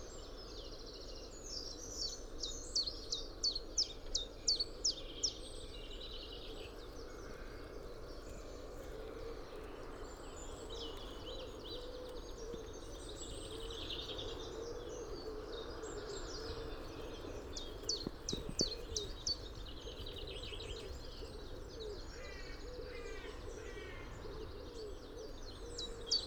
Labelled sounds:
Common Chiffchaff (Phylloscopus collybita)
- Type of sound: song